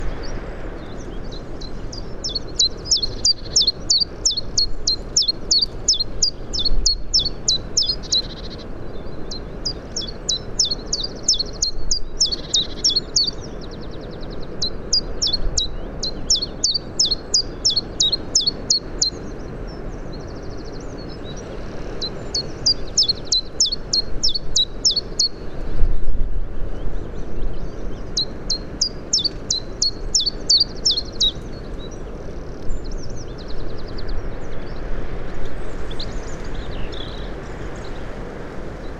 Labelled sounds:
Common Chiffchaff (Phylloscopus collybita)
- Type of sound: song
- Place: Derrynafinnia, County Cork, Ireland
- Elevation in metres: 0
- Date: 2021-04-17 10:00